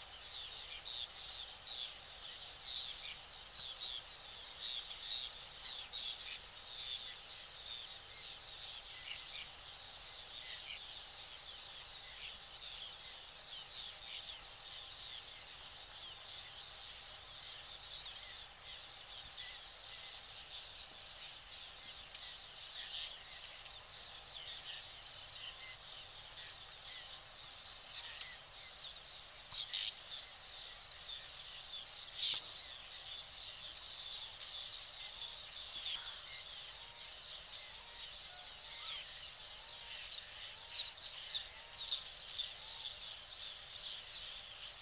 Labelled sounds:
Yellow-crowned Bishop (Euplectes afer)